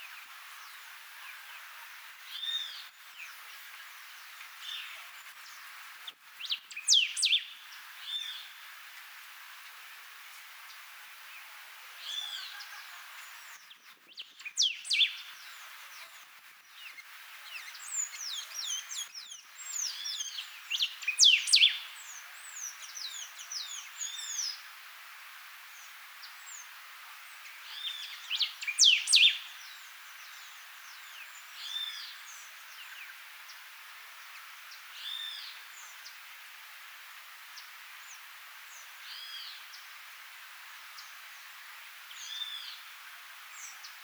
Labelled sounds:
Golden-billed Saltator (Saltator aurantiirostris)
- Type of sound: song